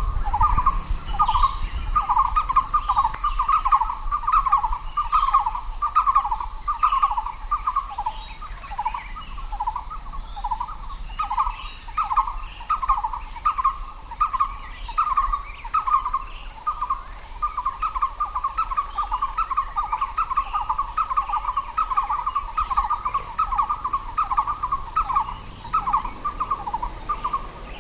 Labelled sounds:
Moustached Barbet (Psilopogon incognitus)
- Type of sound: song